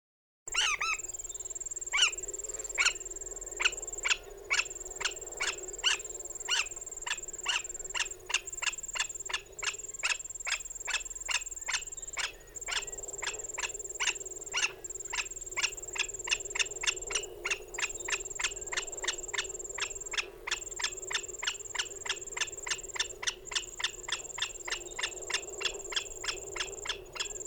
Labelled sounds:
Willet (Tringa semipalmata)
- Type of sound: alarm call
- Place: Brigantine National Wildlife Refuge, NJ, United States
- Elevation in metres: 0
- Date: 2012-07-22 11:00
- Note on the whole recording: standing bird, appeared agitated